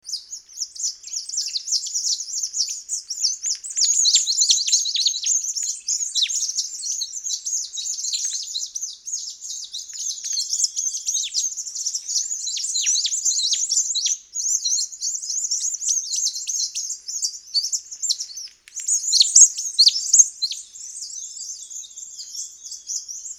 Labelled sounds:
New Holland Honeyeater (Phylidonyris novaehollandiae)
- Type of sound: call
- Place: Ironbark Basin, Point Addis Marine National Park, Victoria, Australia
- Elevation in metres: 100
- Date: 2016-01-19 08:00
- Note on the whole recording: calls from a large flock of this species moving high through tall mixed woodland